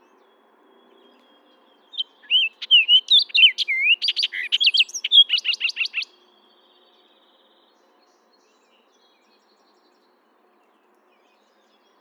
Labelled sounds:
Orchard Oriole (Icterus spurius)
- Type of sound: song